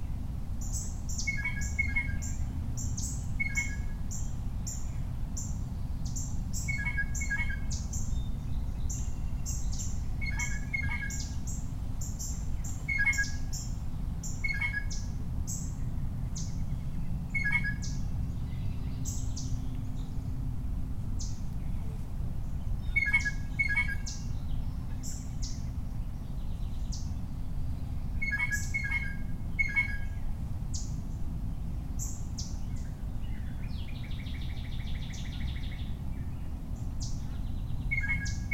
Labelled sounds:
Blue Jay (Cyanocitta cristata)
- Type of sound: song